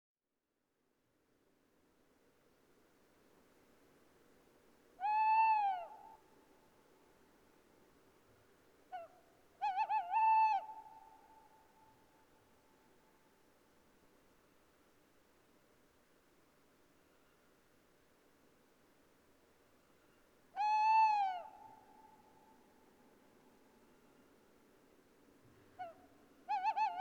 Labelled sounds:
Tawny Owl (Strix aluco)
- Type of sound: song
- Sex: male
- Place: Kashult, Rosendala, Karlsborg, Västra Götaland, Sweden
- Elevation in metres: 130
- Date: 2015-03-21 21:02